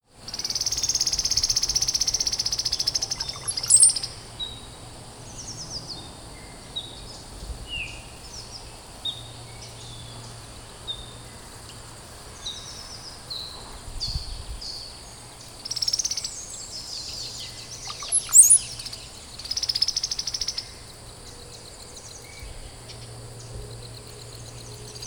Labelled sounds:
Brown-headed Cowbird (Molothrus ater)
- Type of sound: call, song
- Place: San Pedro House, Sierra Vista, Cochise County, Arizona, United States
- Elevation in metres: 1200
- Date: 2017-07-15 11:00
- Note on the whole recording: Natural song and calls from small flock or family group